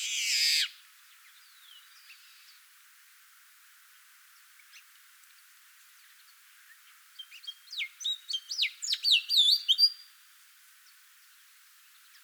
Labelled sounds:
Long-tailed Meadowlark (Leistes loyca)